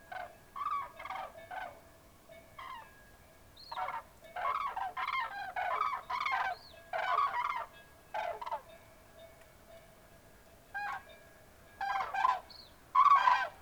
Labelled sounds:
Common Crane (Grus grus)
- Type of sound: nocturnal flight call